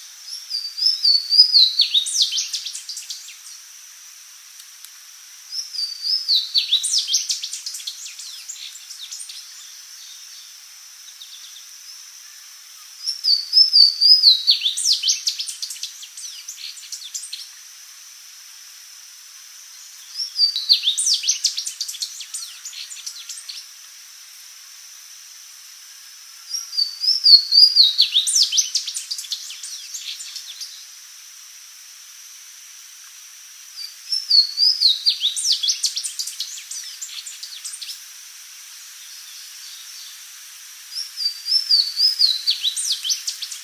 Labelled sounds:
Louisiana Waterthrush (Parkesia motacilla)